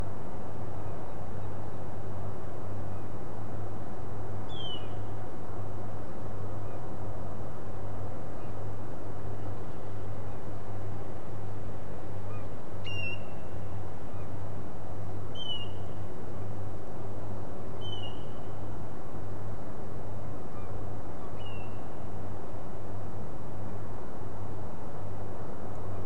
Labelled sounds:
European Golden Plover (Pluvialis apricaria)
- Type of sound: nocturnal flight call
- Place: Loon-Plage, Nord, Hauts-de-France, France
- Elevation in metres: 10
- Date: 2021-02-23 02:48